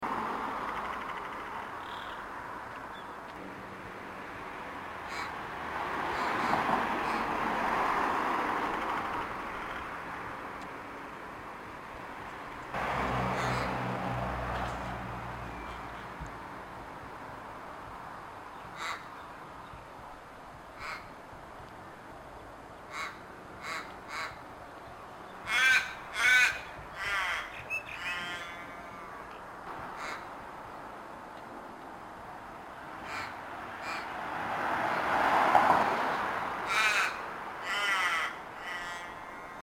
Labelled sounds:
Little Raven (Corvus mellori)
- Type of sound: call
- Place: Coburg, Victoria, Australia
- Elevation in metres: 60
- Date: 2015-04-18 16:00
- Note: Two birds calling from trees in a suburban street